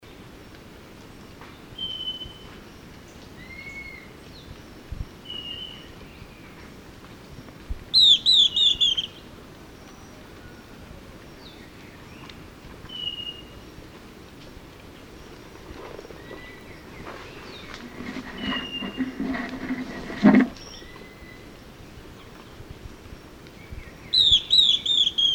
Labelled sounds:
Grey-breasted Flycatcher (Lathrotriccus griseipectus)
- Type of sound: song
- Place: Guayas: 13.5 km N Salanguillo, Ecuador
- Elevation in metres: 620
- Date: 1992-07-17 11:48